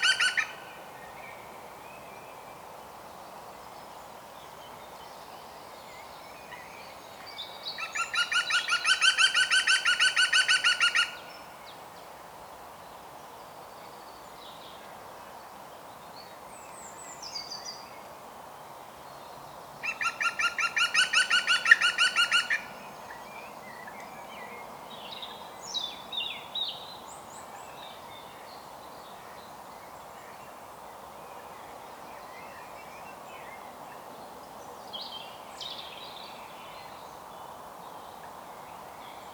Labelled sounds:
European Green Woodpecker (Picus viridis)